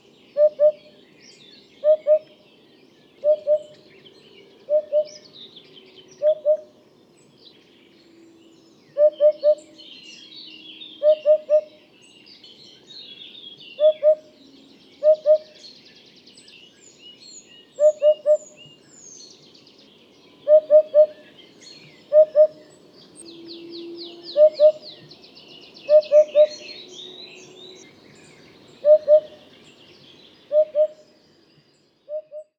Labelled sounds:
Eurasian Hoopoe (Upupa epops)
- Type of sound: song